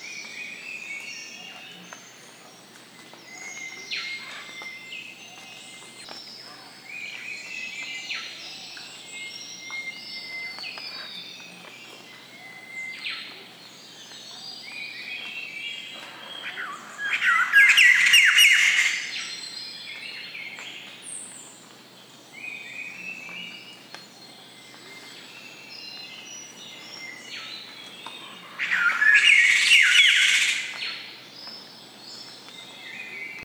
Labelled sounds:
Malia (Malia grata)
- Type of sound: song